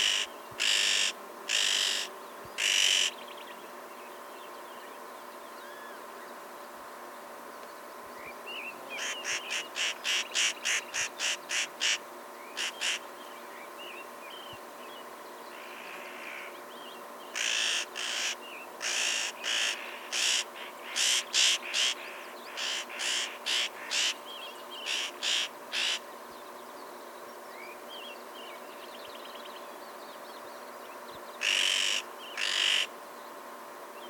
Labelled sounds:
Spotted Nutcracker (Nucifraga caryocatactes)
- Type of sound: call